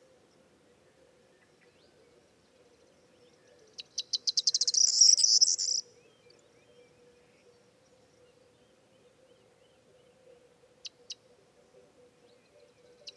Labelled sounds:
Corn Bunting (Emberiza calandra)
- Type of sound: song